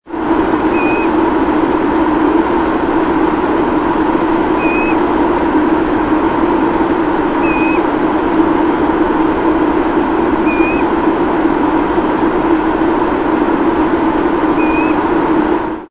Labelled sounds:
Streak-throated Bush Tyrant (Myiotheretes striaticollis)
- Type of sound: call?
- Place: Tablawasi, below Sina, Puno, Peru
- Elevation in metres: 2780
- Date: 2011-05-30 17:10